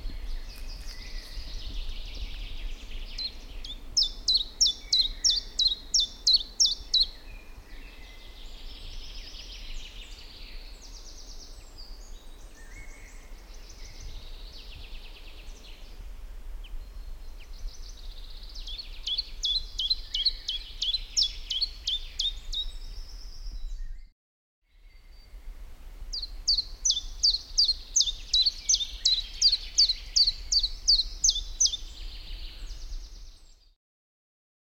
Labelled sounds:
Common Chiffchaff (Phylloscopus collybita)
- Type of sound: song